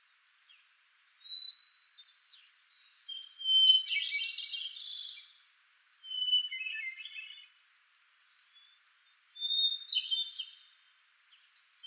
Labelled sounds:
Hermit Thrush (Catharus guttatus)
- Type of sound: song